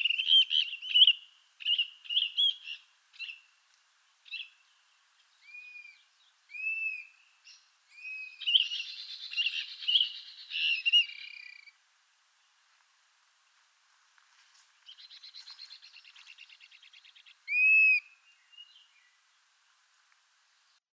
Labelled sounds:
Dusky-capped Flycatcher (Myiarchus tuberculifer)